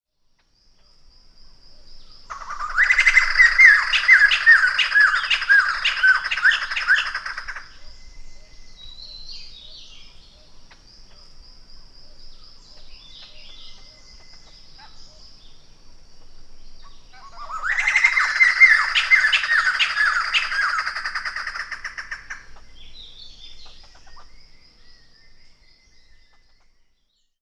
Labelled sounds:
Grey Laughingthrush (Garrulax maesi)
- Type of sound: song
- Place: Tam Dao, Vietnam
- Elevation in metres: 800